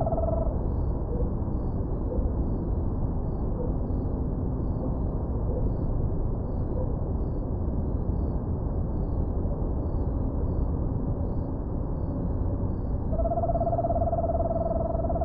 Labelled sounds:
Eastern Screech Owl (Megascops asio)
- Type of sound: song